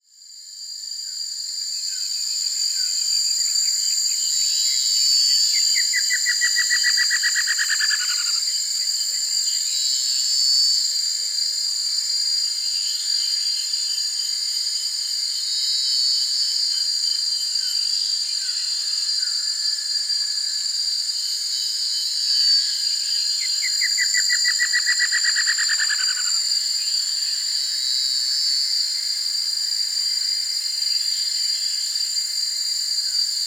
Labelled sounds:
Scarlet-rumped Trogon (Harpactes duvaucelii)
- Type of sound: song
- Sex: male
- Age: adult
- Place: Johor, Panti Forest Reserve, Bunker Trail, Malaysia
- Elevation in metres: 10
- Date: 2024-03-16 10:30